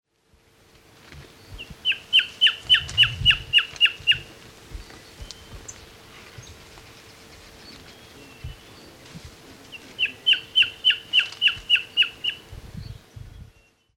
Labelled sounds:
Rufous-breasted Antpitta (Grallaricula leymebambae)
- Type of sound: song
- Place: Loja: Bosque de Hanne, 2 km WSW Utuana, Ecuador
- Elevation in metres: 2500
- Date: 2003-01-08 16:00